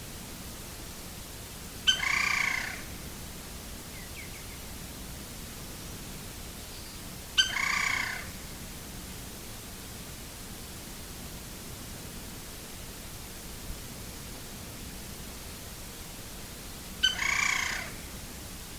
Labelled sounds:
Lineated Woodpecker (Dryocopus lineatus)